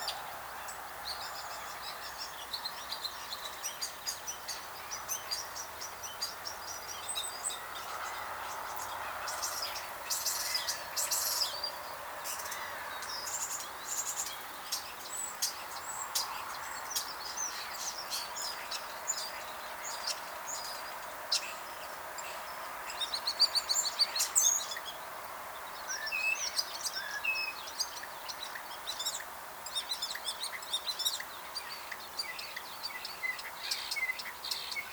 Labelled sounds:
Common Starling (Sturnus vulgaris)